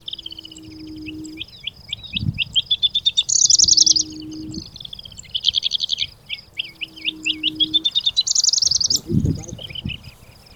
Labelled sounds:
Common Buttonquail (Turnix sylvaticus)
- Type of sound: call
- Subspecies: lepurana
- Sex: female
- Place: Alsaruriyah, Abu ʽArish, Jazan Province, Saudi Arabia
- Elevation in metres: 30
- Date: 2023-07-07 07:30